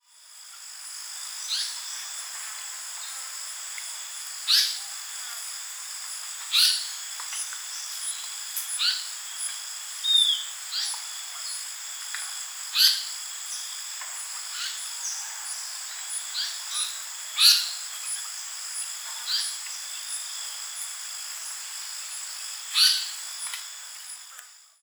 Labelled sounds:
Tenggara Paradise Flycatcher (Terpsiphone floris)
- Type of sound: call
- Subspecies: sumbaensis
- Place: Nggaha Oriangu, Kabupaten Sumba Timur, Nusa Tenggara Timur, Indonesia
- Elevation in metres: 650
- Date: 2016-04-18 08:30